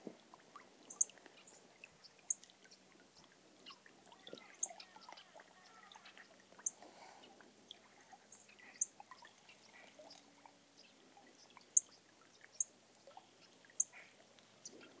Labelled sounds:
Little Bunting (Emberiza pusilla)
- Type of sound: call
- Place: Khurkh Bird Ringing Station, Binder, Khentii, Mongolia
- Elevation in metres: 1100
- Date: 2018-09-18 08:00